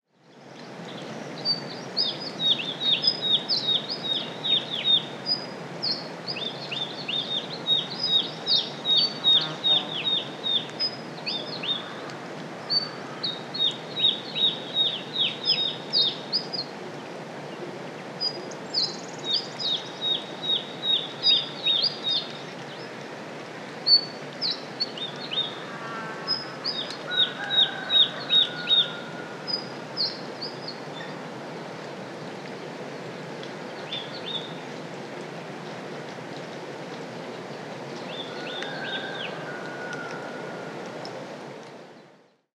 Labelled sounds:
Green Shrike-babbler (Pteruthius xanthochlorus)
- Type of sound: song
- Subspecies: xanthochlorus
- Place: Polangpati, Rasuwa, Bagmati Province, Nepal
- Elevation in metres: 3100
- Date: 2023-03-06 09:00